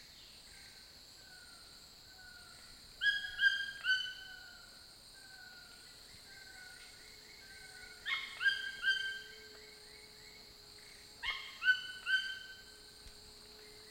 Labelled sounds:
White-throated Toucan (Ramphastos tucanus)